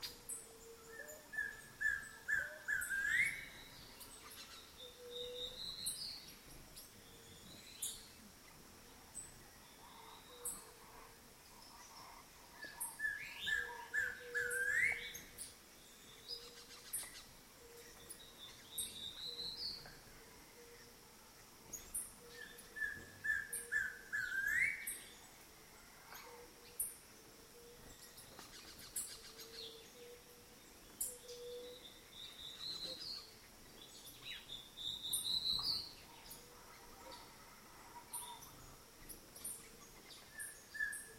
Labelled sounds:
Watkins's Antpitta (Grallaria watkinsi)
- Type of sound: song
- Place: Reserva Jorupe, Macara, Loja, Ecuador
- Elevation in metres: 680
- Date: 2011-06-01 10:07
- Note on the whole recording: Natural vocalisation. Distance to mic approx 20m. This individual not seen